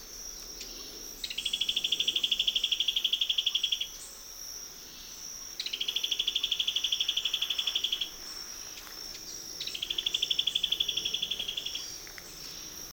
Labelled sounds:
Trilling Gnatwren (Ramphocaenus melanurus)
- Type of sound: song
- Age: adult
- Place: São Francisco do Sul, Santa Catarina, Brazil
- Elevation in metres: 20
- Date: 2020-01-14 09:24